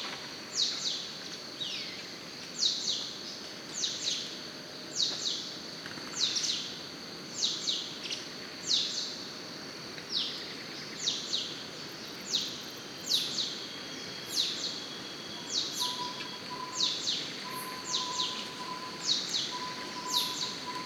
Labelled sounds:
Mountain Bulbul (Ixos mcclellandii)
- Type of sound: call